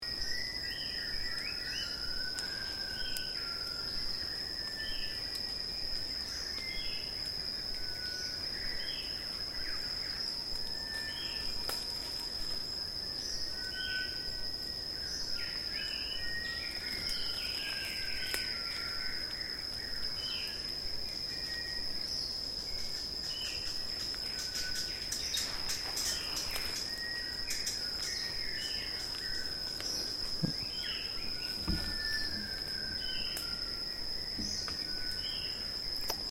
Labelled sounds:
Brown Illadopsis (Illadopsis fulvescens)
- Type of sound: song
- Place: Mbam et Djerem National Park, WCS research station for Chimpanzee studies, main camp, Cameroon
- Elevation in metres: 750
- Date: 2019-03-04 08:30
- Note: For me the same male , because I only walked 30 meters with respect the first recording. Same habitat conditions , but distance closer